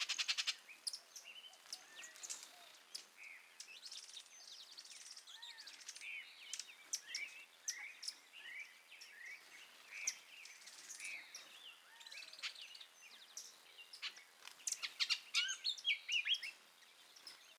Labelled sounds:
Bullock's Oriole (Icterus bullockii)